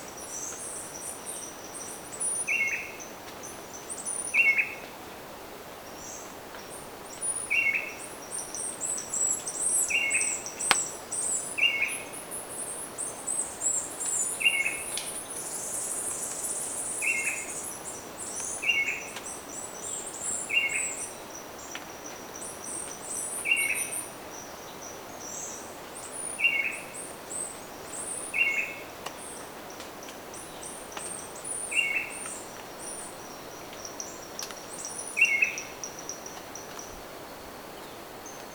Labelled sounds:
Grey-breasted Wood Wren (Henicorhina leucophrys)
- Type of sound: call